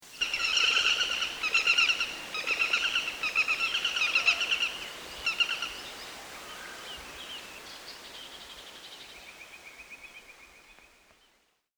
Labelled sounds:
Greater Flameback (Chrysocolaptes guttacristatus)
- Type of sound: call
- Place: Tmat Boey, Preah Vihear Province, Cambodia
- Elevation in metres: 100